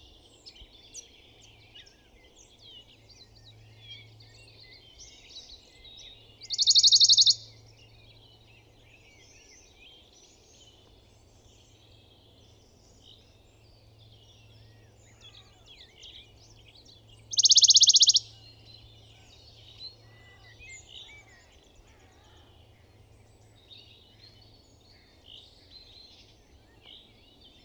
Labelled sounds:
Western Bonelli's Warbler (Phylloscopus bonelli)
- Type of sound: song